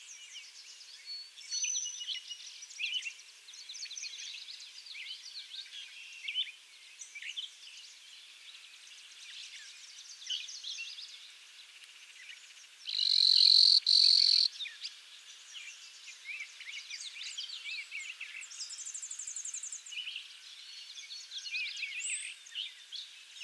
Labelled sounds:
Clay-colored Sparrow (Spizella pallida)
- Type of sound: song